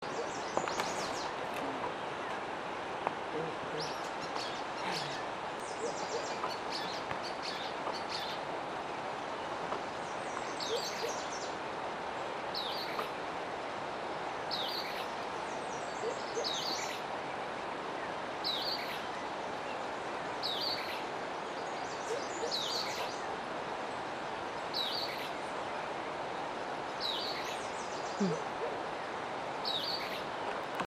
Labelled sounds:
Sulphur-bellied Flycatcher (Myiodynastes luteiventris)
- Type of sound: call, song
- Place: Parque Nacional Montecristo, Metapan, Santa Ana, El Salvador
- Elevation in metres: 800
- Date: 2013-05-19 05:54